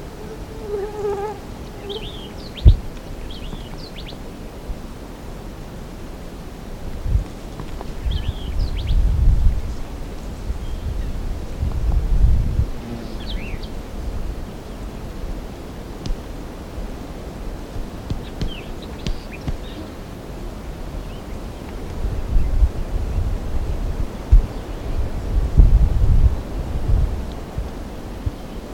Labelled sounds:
White-eyed Vireo (Vireo griseus)
- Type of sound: song